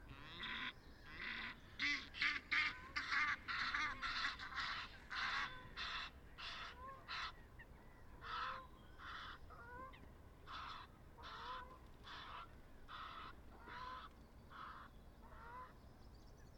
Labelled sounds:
Egyptian Goose (Alopochen aegyptiaca)
- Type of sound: alarm call, flight call
- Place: Hensies, Hainaut, Wallonie, Belgium
- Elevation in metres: 20
- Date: 2020-03-27 18:30
- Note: A couple alarm call and take off. Unedited recording, Telinga Pro 5 + H5N